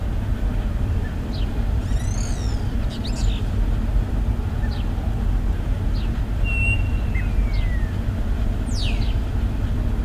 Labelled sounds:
Spotless Starling (Sturnus unicolor)
- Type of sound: call
- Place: São Nicolau (near Lisboa), Lisbon, Lisboa, Portugal
- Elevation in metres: 10
- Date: 2022-04-24 09:03